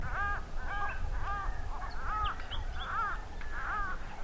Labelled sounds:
Purple Roller (Coracias naevius)
- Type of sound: flight call
- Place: Namibgrens area, Namibia
- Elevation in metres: 1800
- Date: 2016-10-18 12:00